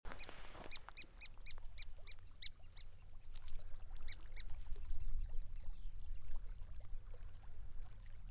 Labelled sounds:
Common Miner (Geositta cunicularia)
- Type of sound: call
- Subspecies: juninensis
- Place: Jauja, Junín, Peru
- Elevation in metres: 4500
- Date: 2016-08-02 08:00
- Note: Two birds (one in background)